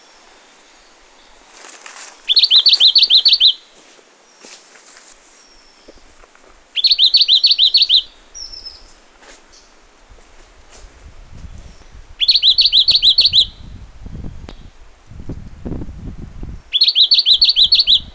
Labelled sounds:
Rufous-throated Wren-Babbler (Spelaeornis caudatus)
- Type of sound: song
- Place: Bompu Camp Eagles Nest at 1950 m, India
- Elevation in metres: 1900
- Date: 2017-03-03 16:30
- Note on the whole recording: In undergrowth along forest road , a few 100m above the camp